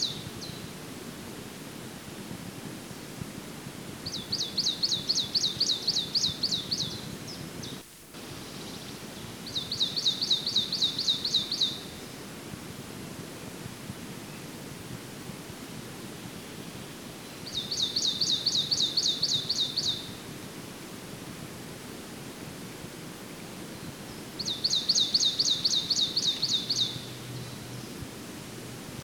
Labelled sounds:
Marsh Tit (Poecile palustris)
- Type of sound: song